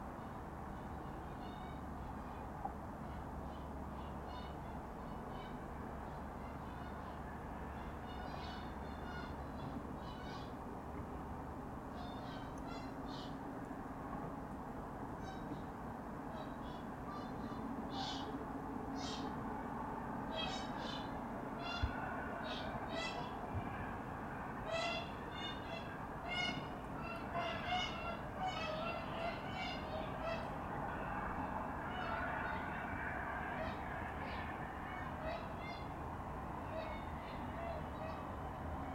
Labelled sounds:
Whooper Swan (Cygnus cygnus)
- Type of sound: nocturnal flight call
- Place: Jarrow, County Durham, Great Britain, United Kingdom
- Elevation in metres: 30
- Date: 2021-10-15 20:36